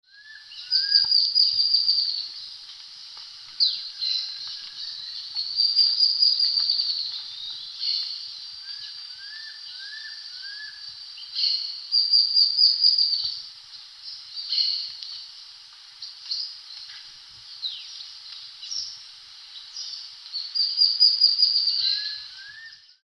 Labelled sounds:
Dot-winged Antwren (Microrhopias quixensis)
- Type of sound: song
- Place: Pipeline Road, Panama
- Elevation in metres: 70
- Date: 2013-08-09